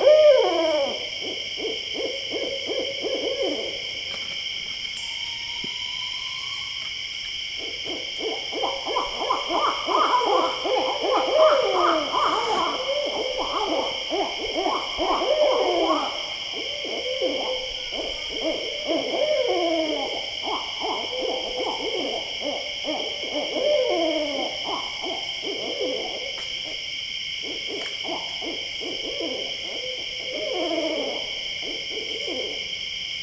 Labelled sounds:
Barred Owl (Strix varia)